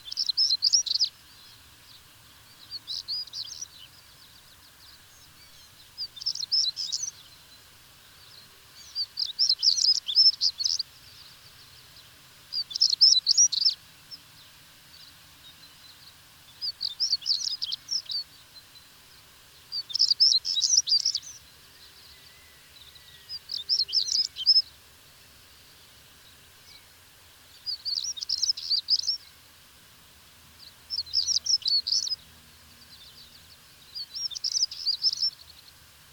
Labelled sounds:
European Stonechat (Saxicola rubicola)
- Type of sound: song